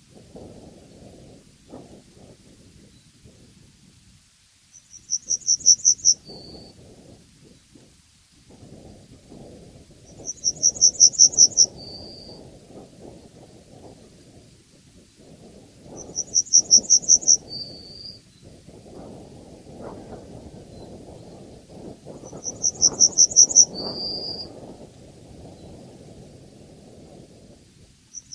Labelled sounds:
Yellowhammer (Emberiza citrinella)
- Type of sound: song